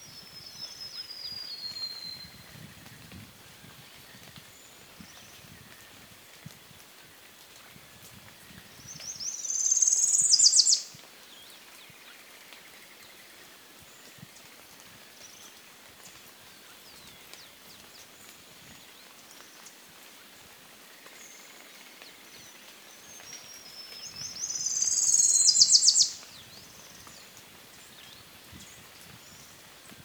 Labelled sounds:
Tropical Parula (Setophaga pitiayumi)
- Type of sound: song